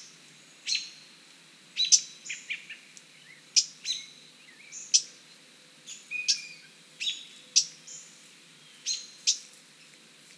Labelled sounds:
Mourning Warbler (Geothlypis philadelphia)